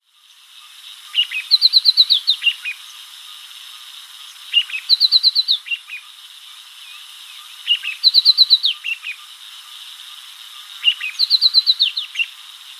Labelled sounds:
White-browed Scrub Robin (Cercotrichas leucophrys)
- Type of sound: song
- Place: Near Martindale, Eastern Cape, South Africa
- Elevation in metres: 240
- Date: 2017-12-20 07:29
- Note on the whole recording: Calling from tree top